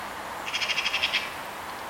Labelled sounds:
Eurasian Magpie (Pica pica)
- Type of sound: call
- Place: Compertrix, Marne, Grand Est, France
- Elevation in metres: 80
- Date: 2018-11-25 16:00